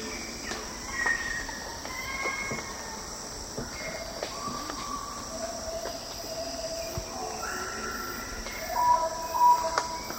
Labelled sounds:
New Guinea Scrubfowl (Megapodius decollatus)
- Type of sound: song